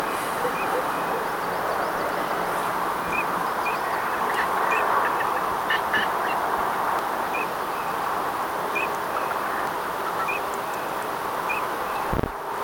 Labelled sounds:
Eurasian Teal (Anas crecca)
- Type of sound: call
- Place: Saleen Creek, County Cork, Ireland
- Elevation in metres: 0
- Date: 2019-01-01 12:00